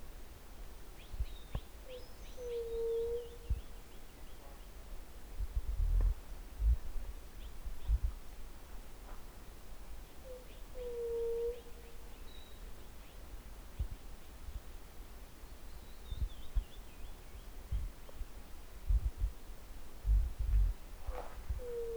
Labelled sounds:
White-tipped Dove (Leptotila verreauxi)
- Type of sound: song